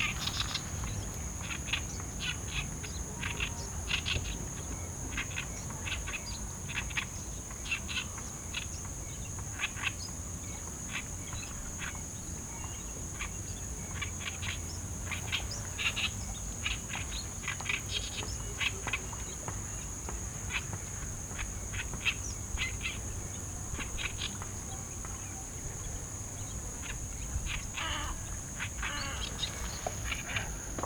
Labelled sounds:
Oriental Reed Warbler (Acrocephalus orientalis)
- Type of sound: song